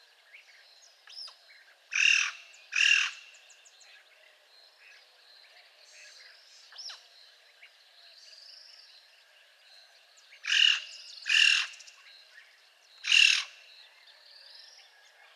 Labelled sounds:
Black-throated Magpie-Jay (Calocitta colliei)
- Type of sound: call